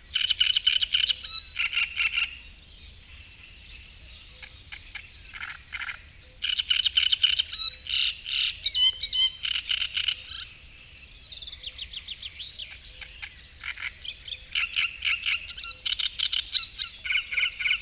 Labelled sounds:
Marsh Frog (Pelophylax ridibundus)
- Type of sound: advertisement call